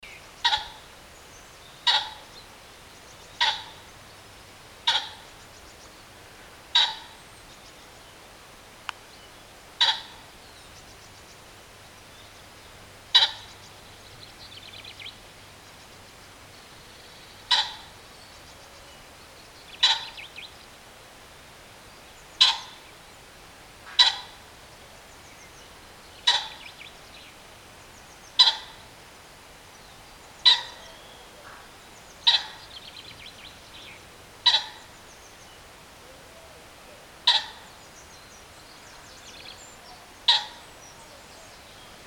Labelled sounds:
Common Pheasant (Phasianus colchicus)
- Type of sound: calls of a male
- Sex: male
- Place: Terrington Marsh, Norfolk, United Kingdom
- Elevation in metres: 2
- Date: 2011-02-27 08:30